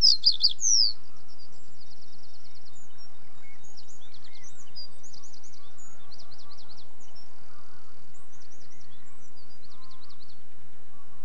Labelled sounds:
Common Reed Bunting (Emberiza schoeniclus)
- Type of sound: song